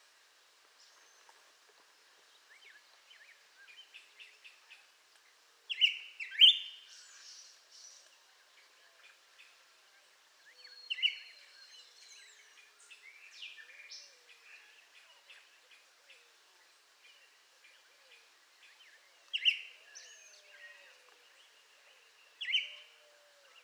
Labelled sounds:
Yellow Grosbeak (Pheucticus chrysopeplus)
- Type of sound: song